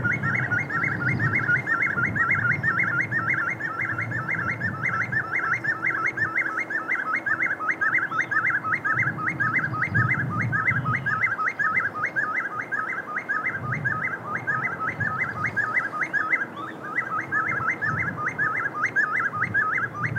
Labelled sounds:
Stripe-faced Wood Quail (Odontophorus balliviani)
- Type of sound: call, song
- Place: Presa Corani, KM65 Villa Tunari road, dpto. Cochabamba, Bolivia
- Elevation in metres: 3200
- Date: 2018-09-18 07:30
- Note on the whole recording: Alarm calls and then song from one on-mic and one off-mic pair (unseen) in treeline shrub woodland with planted pines in response to playback. Simultaneously recorded by Micah Riegner